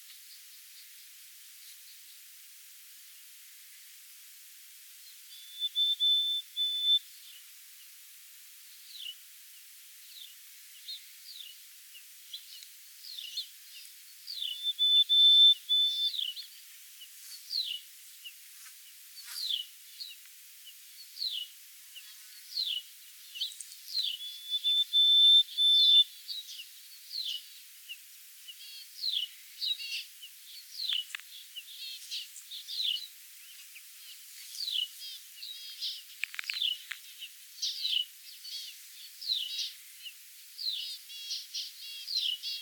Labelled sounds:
Pied Honeyeater (Certhionyx variegatus)
- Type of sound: song